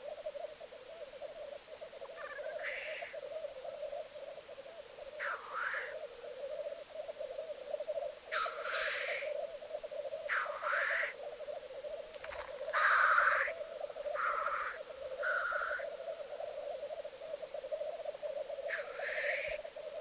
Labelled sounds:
Black Grouse (Lyrurus tetrix)
- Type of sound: lekking